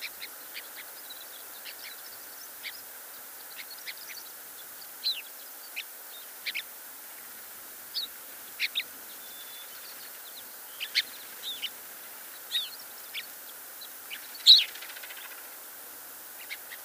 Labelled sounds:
Black Rosy Finch (Leucosticte atrata)